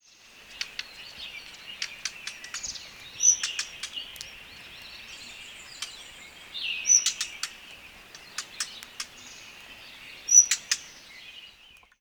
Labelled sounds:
Reunion Stonechat (Saxicola tectes)
- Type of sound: alarm call
- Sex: male
- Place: Kiosques de Bras-Long, Entre-Deux, Reunion Island, France
- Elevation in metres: 600
- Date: 2017-09-24 18:00